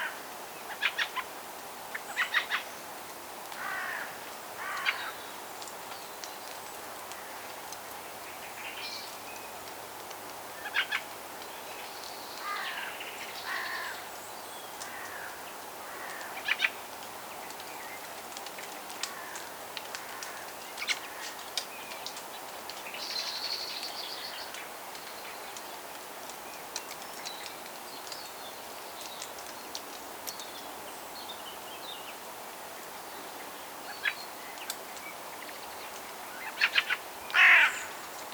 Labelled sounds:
Fieldfare (Turdus pilaris)
- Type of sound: call